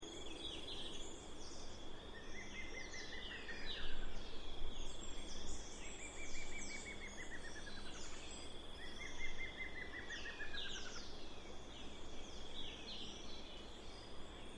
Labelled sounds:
Plain Antvireo (Dysithamnus mentalis)
- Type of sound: song
- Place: Colombia SFF Otun-Quimbaya, Risaralda, Colombia
- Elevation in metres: 1875
- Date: 2011-02-04 06:09